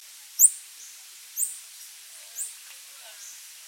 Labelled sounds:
Rufous-breasted Hermit (Glaucis hirsutus)
- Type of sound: call
- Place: Roura, Cacao, French Guiana
- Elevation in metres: 160
- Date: 2018-10-20 11:00